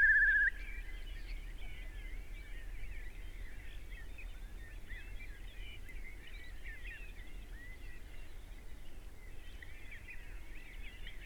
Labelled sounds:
Eurasian Curlew (Numenius arquata)